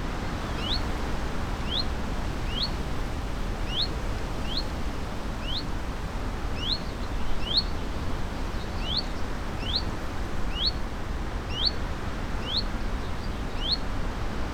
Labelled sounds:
Common Chiffchaff (Phylloscopus collybita)